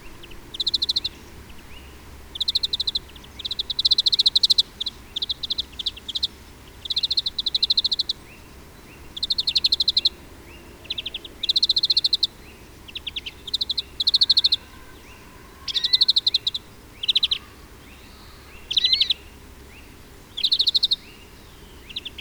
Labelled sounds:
European Greenfinch (Chloris chloris)
- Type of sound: song